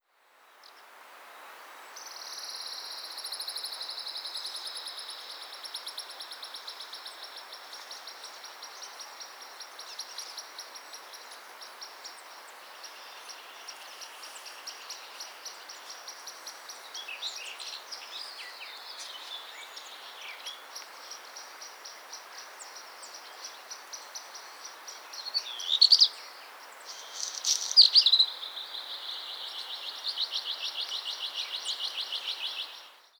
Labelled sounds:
Western Rock Nuthatch (Sitta neumayer)
- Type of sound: song
- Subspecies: neumayer
- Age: adult
- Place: Vardzia, Samtskhe-Javakheti, Georgia
- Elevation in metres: 1300
- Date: 2021-09-22 07:30